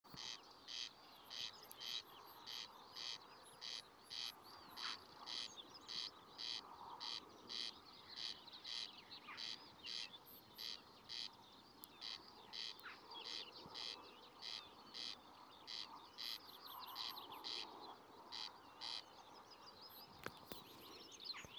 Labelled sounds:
Corn Crake (Crex crex)
- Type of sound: song
- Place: Alvesta Municipality, Kronobergs län, Sweden
- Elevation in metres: 140
- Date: 2018-06-03 06:00